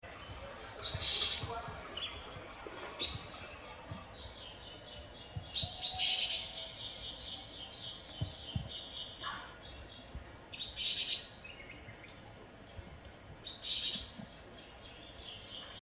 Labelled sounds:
Cinereous Tit (Parus cinereus)
- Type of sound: call
- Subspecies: ambiguus
- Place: Kandis, Kabupaten Siak, Riau, Indonesia
- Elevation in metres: 10
- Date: 2018-01-22 09:30
- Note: Bird was moving between mid-canopy and upper canopy of mature oil palm plantation